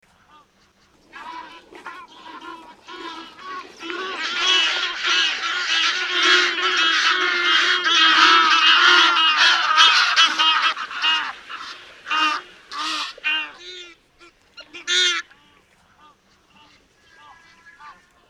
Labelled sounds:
Egyptian Goose (Alopochen aegyptiaca)
- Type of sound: call
- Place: Lake Awassa, Ethiopia
- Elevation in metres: 1700
- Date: 2015-01-09 15:30
- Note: calls from a small flock of birds flushing off the edge of a large lake